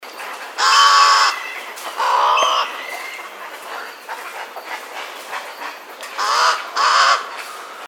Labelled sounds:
Pied Crow (Corvus albus)
- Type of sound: call
- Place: Berenty Private Reserve, Madagascar
- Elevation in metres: 30
- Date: 2012-11-06